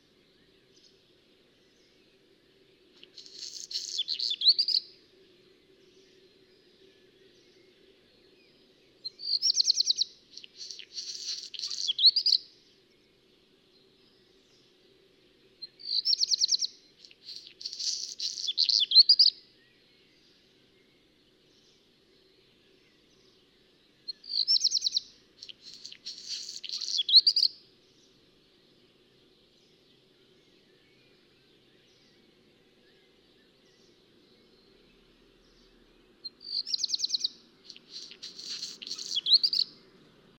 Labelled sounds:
Black Redstart (Phoenicurus ochruros)
- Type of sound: song